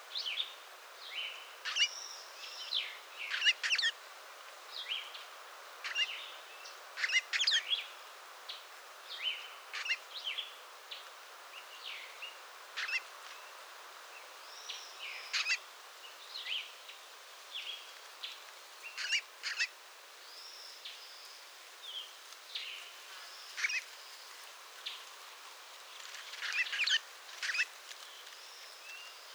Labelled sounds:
Hepatic Tanager (Piranga hepatica)
- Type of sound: call